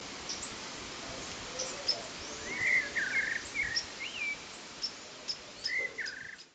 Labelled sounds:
Tropical Mockingbird (Mimus gilvus)
- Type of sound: song
- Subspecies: melanopterus
- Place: Santa María, Boyacá, Colombia
- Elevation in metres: 1100
- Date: 2016-04-27 11:10